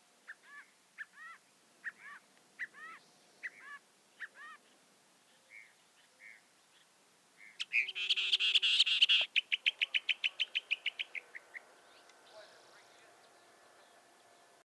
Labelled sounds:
Northern Mockingbird (Mimus polyglottos)
- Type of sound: song